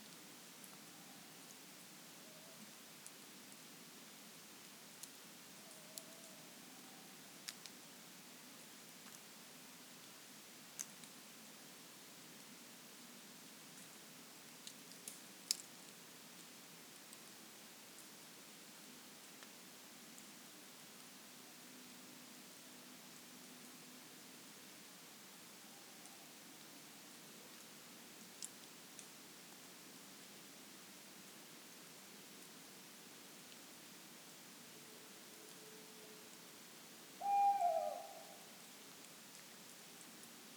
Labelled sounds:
Tawny Owl (Strix aluco)
- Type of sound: song